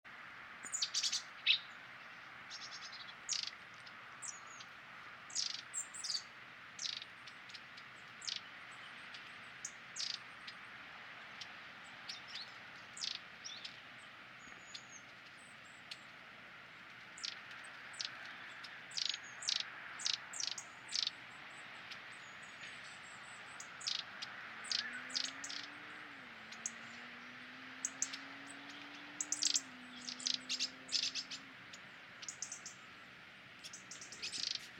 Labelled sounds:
Long-tailed Tit (Aegithalos caudatus)
- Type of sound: call
- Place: Aberdeen, Aberdeen City, Scotland, United Kingdom
- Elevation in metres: 0
- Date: 2017-10-11 10:00